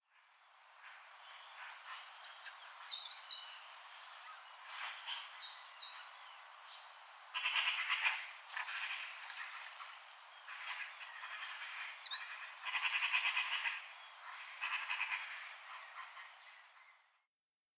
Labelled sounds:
Green Sandpiper (Tringa ochropus)
- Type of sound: call
- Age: adult
- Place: Robertsfors Ö, Robertsfors Municipality, Västerbottens län, Sweden
- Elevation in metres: 0
- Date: 2020-07-28 03:00
- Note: Adult calling from atop a Spruce